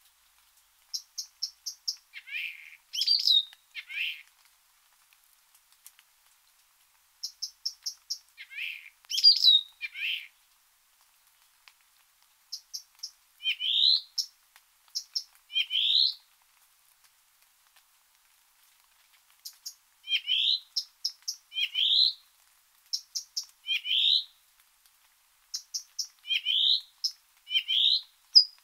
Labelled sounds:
Blyth's Reed Warbler (Acrocephalus dumetorum)